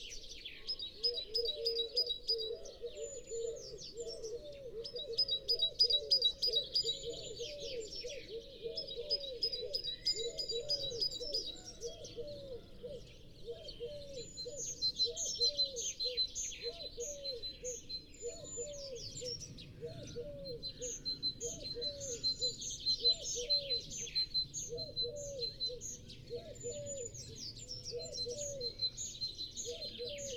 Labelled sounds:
Great Tit (Parus major)
- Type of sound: song